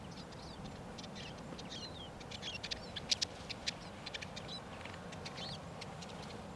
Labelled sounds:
Eurasian Siskin (Spinus spinus)
- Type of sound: flight call
- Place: Carolles, Manche, Normandie, France
- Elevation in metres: 40
- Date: 2021-10-27 09:00